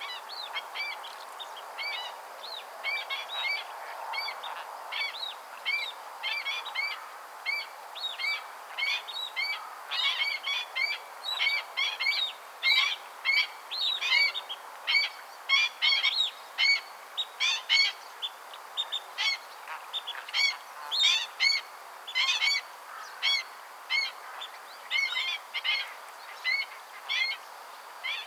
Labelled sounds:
Black-winged Stilt (Himantopus himantopus)
- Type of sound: flight call